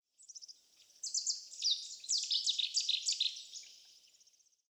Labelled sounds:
Cetti's Warbler (Cettia cetti)
- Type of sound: song
- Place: Flix, La Ribera d'Ebre, Catalunya, Spain
- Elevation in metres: 40
- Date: 2024-03-10 17:43